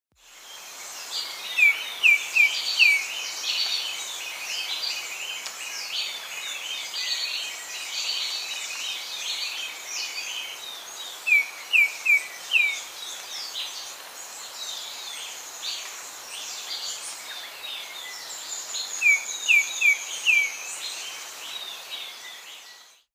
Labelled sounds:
White-winged Becard (Pachyramphus polychopterus)
- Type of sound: song
- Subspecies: dorsalis
- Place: Pichincha: Reserva Maquipucuna, Ecuador
- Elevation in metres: 1350